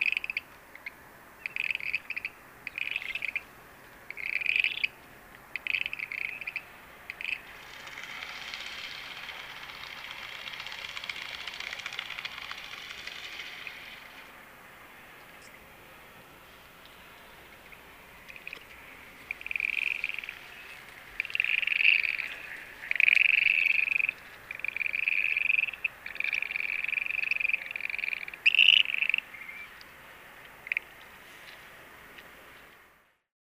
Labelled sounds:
Clark's Grebe (Aechmophorus clarkii)
- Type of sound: call